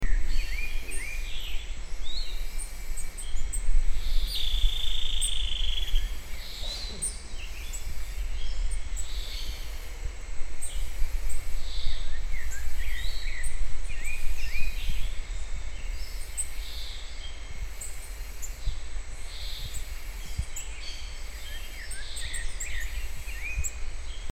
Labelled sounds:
Plain-colored Tanager (Tangara inornata)
- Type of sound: call
- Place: El canon del Rio Claro, Antioquia, Colombia
- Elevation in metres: 600
- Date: 2008-02-04 09:00
- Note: One of those Choco species that makes it to the lower Magdalena valley. Intriguing tick-sounds this Tangara makes ;-)